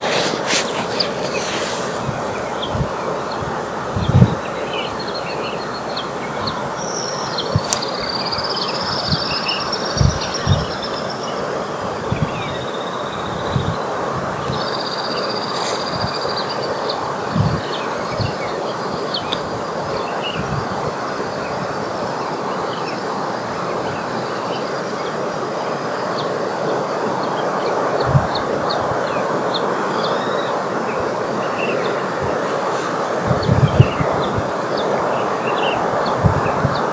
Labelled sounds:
Alpine Swift (Tachymarptis melba)
- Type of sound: call
- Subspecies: africanus
- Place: Hoedspruit, Mopani, Limpopo, South Africa
- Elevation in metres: 1200
- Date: 2014-08-27 07:15